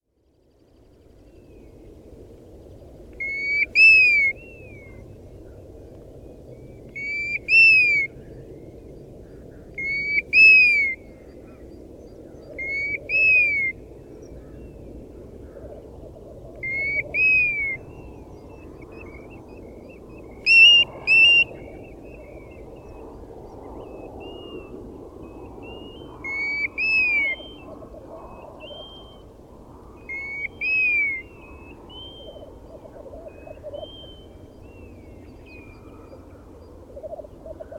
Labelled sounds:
European Golden Plover (Pluvialis apricaria)
- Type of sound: call, song
- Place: Jönköping, Jönköpings län, Sweden
- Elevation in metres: 240
- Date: 2014-04-02 08:00